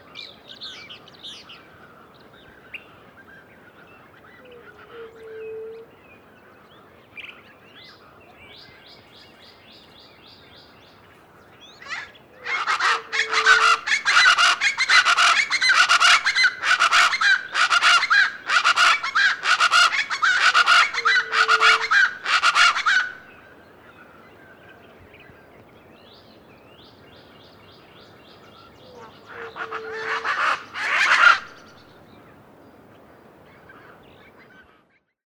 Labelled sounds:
Plain Chachalaca (Ortalis vetula)